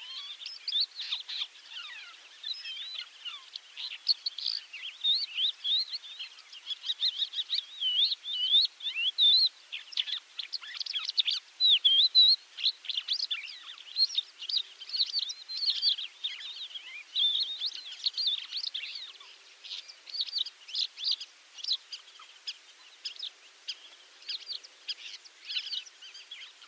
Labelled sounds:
Crested Lark (Galerida cristata)